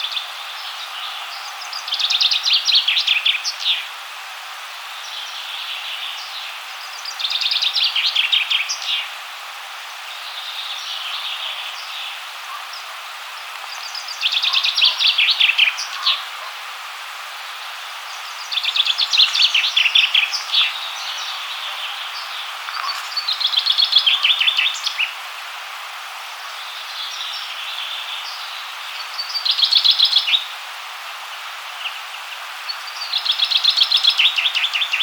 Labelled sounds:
Common Chaffinch (Fringilla coelebs)
- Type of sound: song
- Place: Priokskiy (near Nizhnij Novgorod), Nizhny Novgorod Urban Okrug, Nizhegorodskaya oblast', Russian Federation
- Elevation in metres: 150
- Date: 2020-03-29 18:15